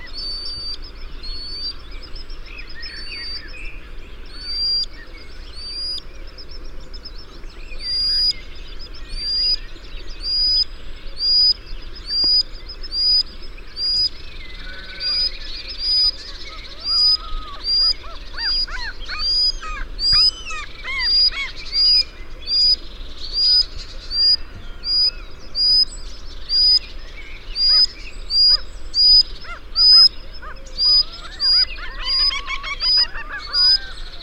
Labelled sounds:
Common Sandpiper (Actitis hypoleucos)